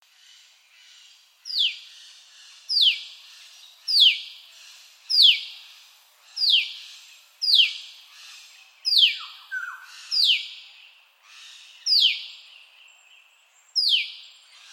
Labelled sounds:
Blackish Cuckooshrike (Edolisoma coerulescens)
- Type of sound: call
- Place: Morong (near Subic Bay Freeport Zone), Bataan, Central Luzon, Philippines
- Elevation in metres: 120
- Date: 2017-06-07 15:30